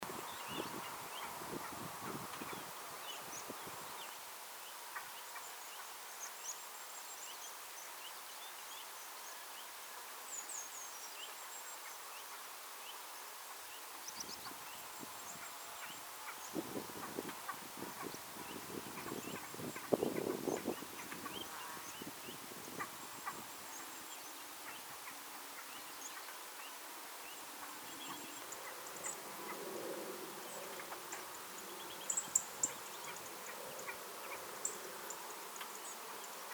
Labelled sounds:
Spanish Imperial Eagle (Aquila adalberti)
- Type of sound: flight call
- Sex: female, male
- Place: Monforte, Monforte, Portalegre, Portugal
- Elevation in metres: 280
- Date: 2014-11-06 13:30
- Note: Femeale - lower call